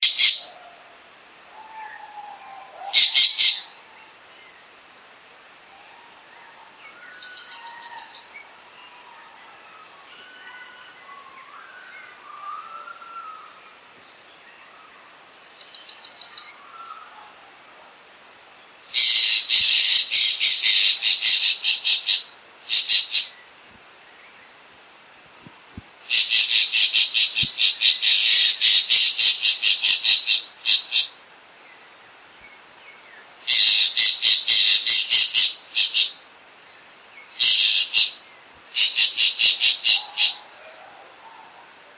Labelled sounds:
Green Jay (Cyanocorax luxuosus)
- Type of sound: call, song
- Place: Parque Nacional Cerro Azul Meámbar, Honduras
- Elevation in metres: 1600
- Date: 2014-04-23 16:30